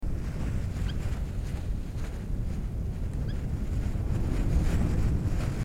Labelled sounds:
Spur-winged Lapwing (Vanellus spinosus)
- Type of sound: alarm call, flight call
- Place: Al Bad', Al Bad, Tabuk Province, Saudi Arabia
- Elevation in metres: 130
- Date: 2021-10-01 18:30